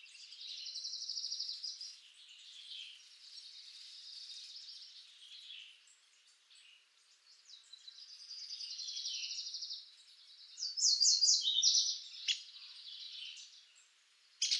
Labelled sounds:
American Yellow Warbler (Setophaga aestiva)
- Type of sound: song